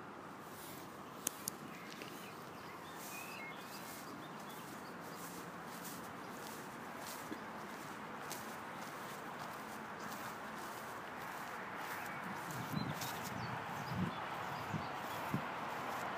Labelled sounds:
European Pied Flycatcher (Ficedula hypoleuca)
- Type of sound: song